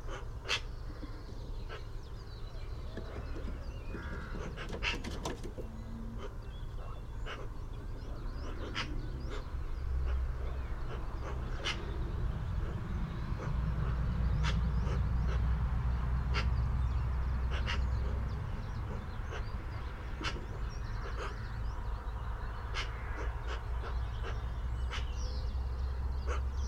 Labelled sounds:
Eurasian Magpie (Pica pica)
- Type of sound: call